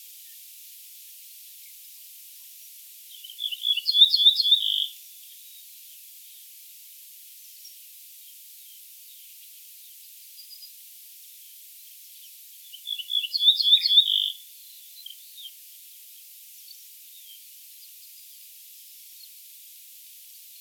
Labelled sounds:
Ortolan Bunting (Emberiza hortulana)
- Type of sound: song
- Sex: male
- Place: Somova, Comuna Somova, Județul Tulcea, Romania
- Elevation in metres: 110
- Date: 2014-06-22 07:00